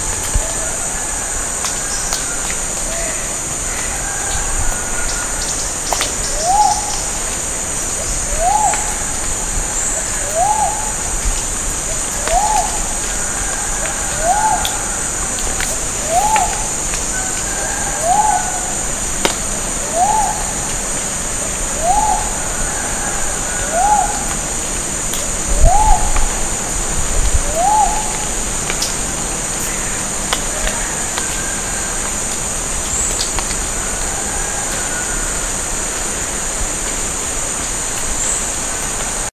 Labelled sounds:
Sultan's Cuckoo-Dove (Macropygia doreya)
- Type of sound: song